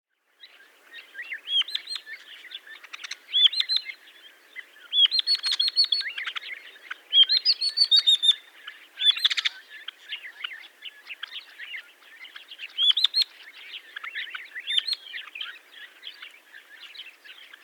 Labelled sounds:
Chestnut-crowned Babbler (Pomatostomus ruficeps)
- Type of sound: call
- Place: White Cliffs, Central Darling Shire Council, New South Wales, Australia
- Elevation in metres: 160
- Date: 2020-08-24 15:00